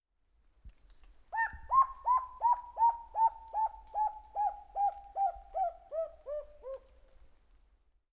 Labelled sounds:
Black-throated Huet-huet (Pteroptochos tarnii)
- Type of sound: song
- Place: Parque Nacional Alerce Andino - Sendero a Lago Sargazo - RDLL, Chile
- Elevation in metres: 420
- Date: 2016-05-28 10:00